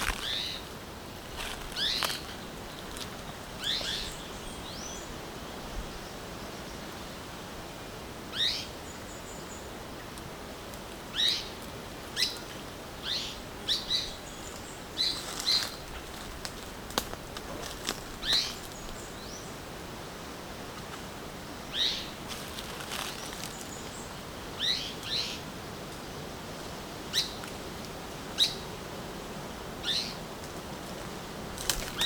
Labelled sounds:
Lesser Kiskadee (Philohydor lictor)
- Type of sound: Song?